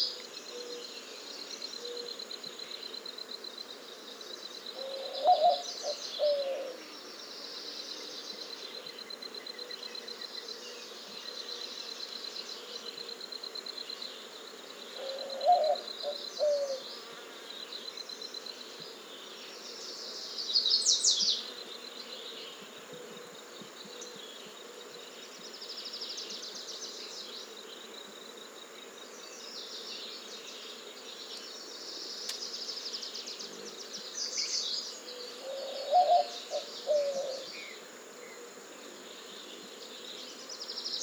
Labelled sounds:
White-winged Dove (Zenaida asiatica)
- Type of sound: song